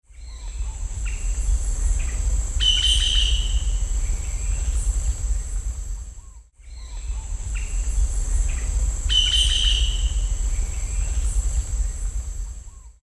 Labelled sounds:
Cinnamon Woodpecker (Celeus loricatus)
- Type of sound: call
- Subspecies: loricatus
- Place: Esmeraldas: Colón, Río Ónzole, Ecuador
- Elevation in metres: 60